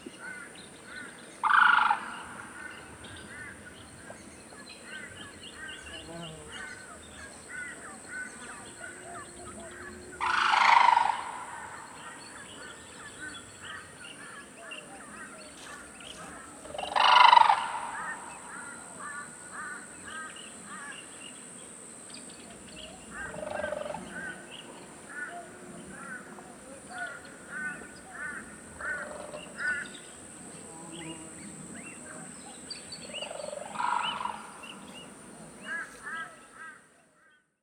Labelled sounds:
Sarus Crane (Antigone antigone)
- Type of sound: flight call